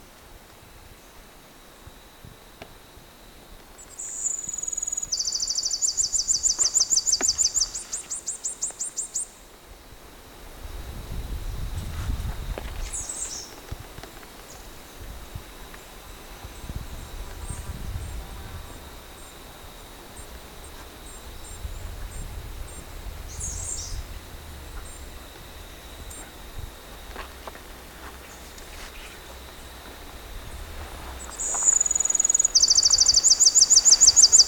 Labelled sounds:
Slate-colored Seedeater (Sporophila schistacea)
- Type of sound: song
- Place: Bosque Shollet, Villa Rica-Oxapampa Road, Pasco, Peru
- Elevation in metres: 2400
- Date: 2012-06-21 09:30